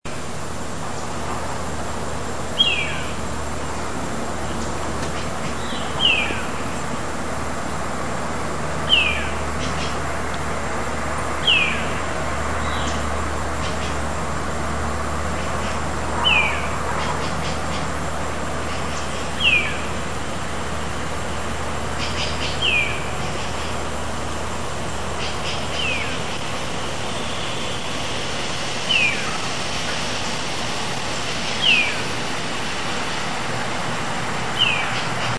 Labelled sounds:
Crane Hawk (Geranospiza caerulescens)
- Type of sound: song
- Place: Ubajara, Ceará state, Brazil
- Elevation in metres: 840
- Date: 2005-09-20 17:40
- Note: 90%, The specimen wasnt seem